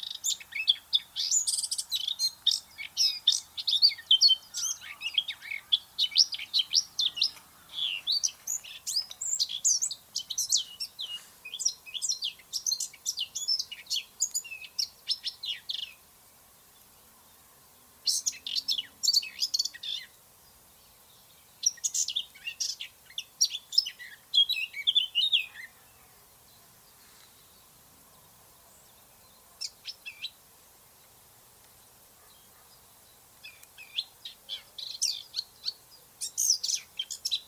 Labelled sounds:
Eurasian Blackcap (Sylvia atricapilla)
- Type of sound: song